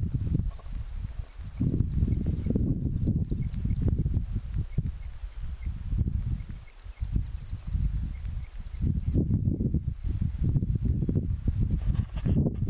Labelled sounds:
Rufous-eared Warbler (Malcorus pectoralis)
- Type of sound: call